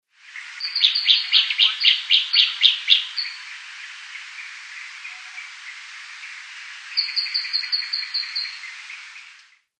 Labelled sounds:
Grey Apalis (Apalis cinerea)
- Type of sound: duet, song
- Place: Gatwamba Forest, Kenya
- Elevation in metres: 2300
- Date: 2012-02-02 9:15